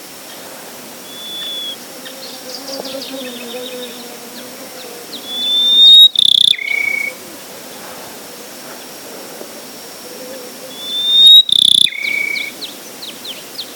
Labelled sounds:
African Rock Pipit (Anthus crenatus)
- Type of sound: song
- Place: Picnic Valley, Tswalu Kalahari, Kuruman, Northern Cape, South Africa
- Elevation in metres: 1300
- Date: 2014-11-29 09:00